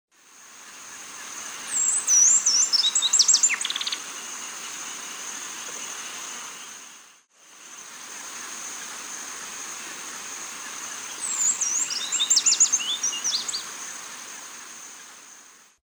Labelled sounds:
Shiny Cowbird (Molothrus bonariensis)
- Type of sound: song
- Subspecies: aequatorialis
- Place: Esmeraldas: El Placer, Ecuador
- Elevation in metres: 670
- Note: Moore et al. 2013: Bird Sounds of Ecuador DVD Displaying perched male